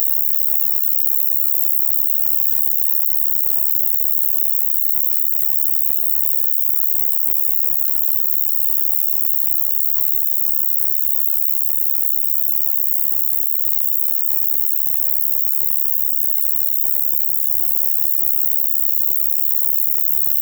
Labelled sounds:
Roesel’s Bush-cricket (Roeseliana roeselii)
- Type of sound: calling song